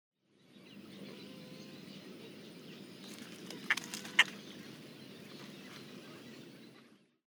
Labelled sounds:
Least Bittern (Ixobrychus exilis)
- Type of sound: flight call
- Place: Viera Wetlands, Florida, United States
- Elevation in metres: 10
- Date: 2013-06-27 10:21
- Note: called as it flew a few feet through marsh vegetation